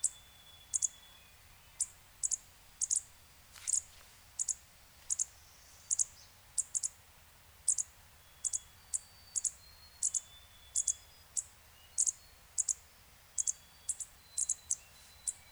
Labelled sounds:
Black-throated Green Warbler (Setophaga virens)